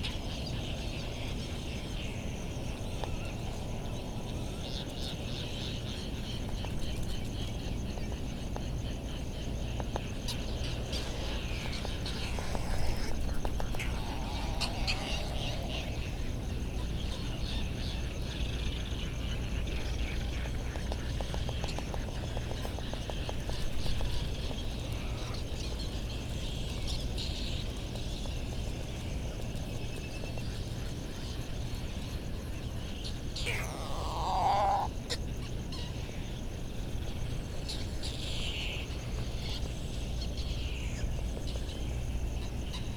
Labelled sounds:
Bonin Petrel (Pterodroma hypoleuca)